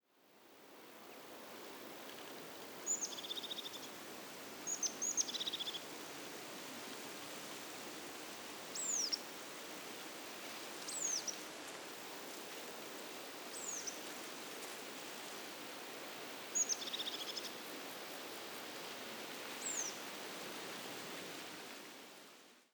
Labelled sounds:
European Crested Tit (Lophophanes cristatus)
- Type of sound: call
- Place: Gmina Wyry (near Wyry), Powiat mikołowski, Śląskie, Poland
- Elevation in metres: 260
- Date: 2021-09-26 11:20
- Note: The same bird as XC676847. Mostly pine forest, ME 66, Tascam DR-100 MK III